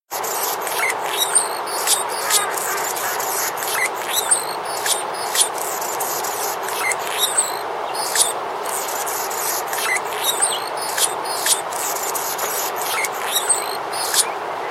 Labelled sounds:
Anna's Hummingbird (Calypte anna)
- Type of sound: song
- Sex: male
- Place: Gilbert Water Ranch/Riparian Preserve, Maricopa County, Arizona, United States
- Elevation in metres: 380
- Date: 2015-12-10 09:30